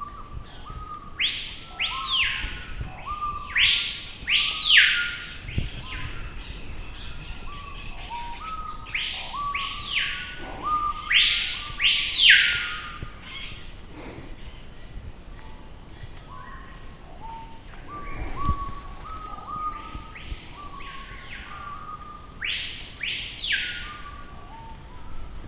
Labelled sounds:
Screaming Piha (Lipaugus vociferans)
- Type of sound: song